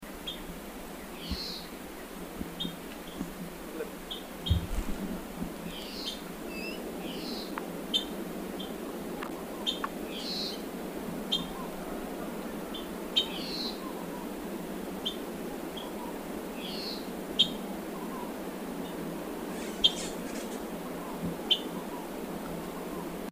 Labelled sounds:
White-lined Tanager (Tachyphonus rufus)
- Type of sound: call
- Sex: male
- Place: Passo de Camaragibe, Alagoas, Brazil
- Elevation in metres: 10
- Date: 2011-07-06 07:30